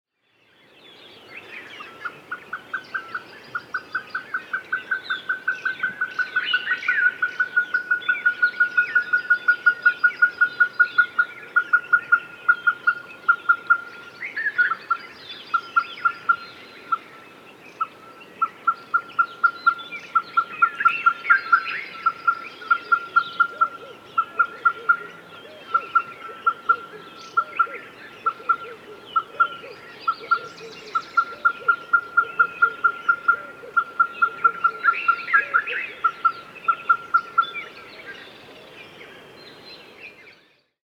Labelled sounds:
Yellow-fronted Tinkerbird (Pogoniulus chrysoconus)
- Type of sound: song
- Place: Mogalakwena (near Melk River), Waterberg District Municipality, Limpopo, South Africa
- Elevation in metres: 1200
- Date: 2023-09-11 07:30